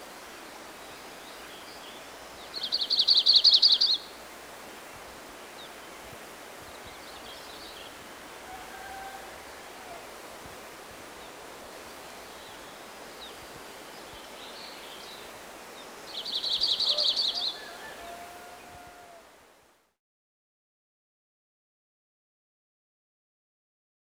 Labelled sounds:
Audubon's Warbler (Setophaga auduboni)
- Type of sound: song